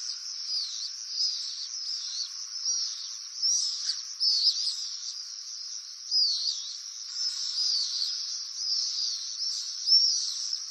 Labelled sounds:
Pallid Swift (Apus pallidus)
- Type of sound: flight call